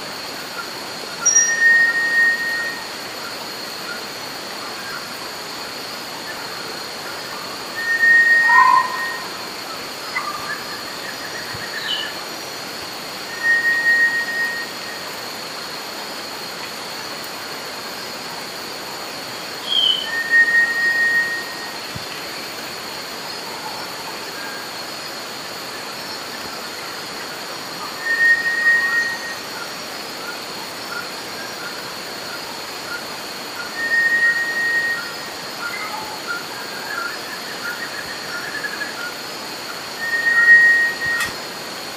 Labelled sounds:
Cinereous Tinamou (Crypturellus cinereus)
- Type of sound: song
- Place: Porto Franco, Maranhão Ecopousada Brasil, Brazil
- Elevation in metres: 280
- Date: 2019-07-14 7:43